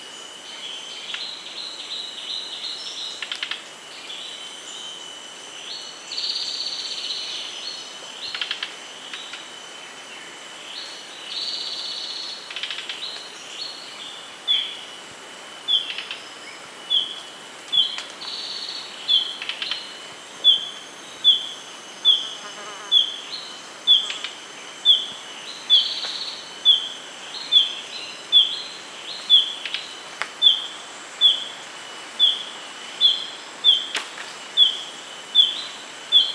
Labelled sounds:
Green-backed Flycatcher (Ficedula elisae)
- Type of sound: call
- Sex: male
- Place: Central Catchment Nature Reserve, Singapore
- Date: 2021-02-12 09:05